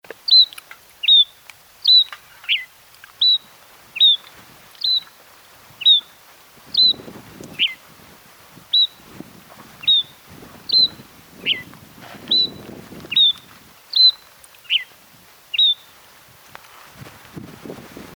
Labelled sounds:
Yellow-bridled Finch (Melanodera xanthogramma)
- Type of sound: song
- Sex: male
- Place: R16-Strobel Plateau, Santa Cruz Province, Argentina
- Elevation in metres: 1000
- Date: 2019-01-21 11:30
- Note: About 30ft away on cliff surrounding a lagoon in Patagonian steppe